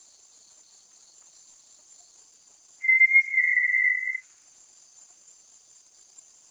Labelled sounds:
Little Tinamou (Crypturellus soui)
- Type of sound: song
- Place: Caura - Las Trincheras, Venezuela
- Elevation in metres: 60
- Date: 2006-12-01 00:00